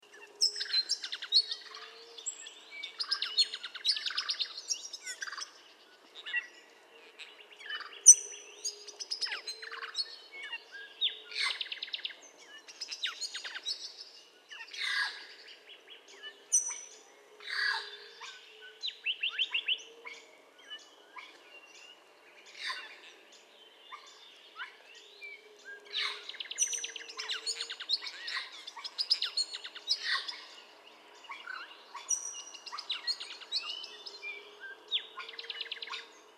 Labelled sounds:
Cinnamon-bellied Saltator (Saltator grandis)
- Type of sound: call, song
- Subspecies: vigorsii
- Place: Panuco Road, Sinaloa, Mexico
- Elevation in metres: 600
- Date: 2019-04-23 07:42
- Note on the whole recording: one bird giving chatter song and some calls, another briefly whistling (so not much of a duet this time)